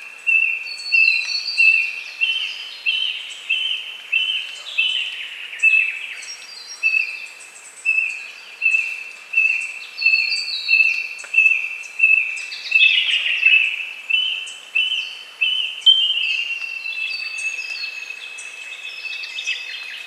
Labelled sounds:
Brush Cuckoo (Cacomantis variolosus)
- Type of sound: song